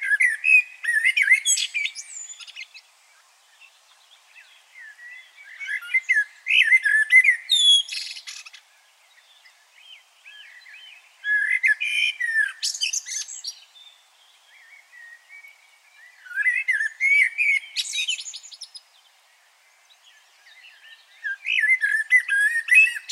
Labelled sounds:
Common Blackbird (Turdus merula)
- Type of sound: song